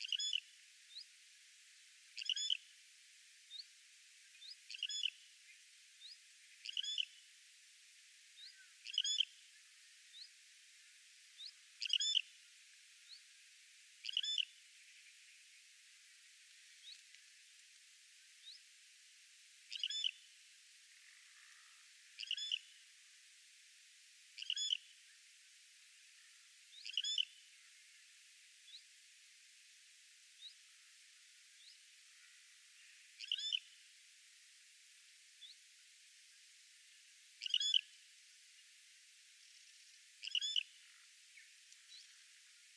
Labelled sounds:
Iberian Grey Shrike (Lanius meridionalis)